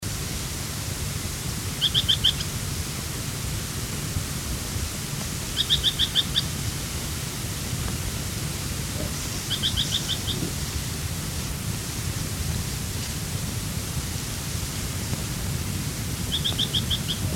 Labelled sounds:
Vilcabamba Tapaculo (Scytalopus urubambae)
- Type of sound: call
- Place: Cusco: Sta Teresa Valley: Río Ucumare: near Totora, Peru
- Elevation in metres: 3700
- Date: 1990-12-28
- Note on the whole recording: Gynoxys, Baccharis and Buddleia vegetation near Polylepis, and in adjacent grassland